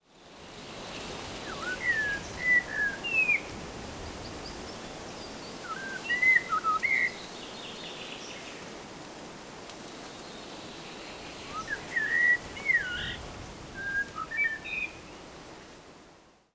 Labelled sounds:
Common Blackbird (Turdus merula)
- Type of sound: song
- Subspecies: azorensis
- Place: Azores, Portugal
- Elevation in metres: 550
- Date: 2015-07-05 11:00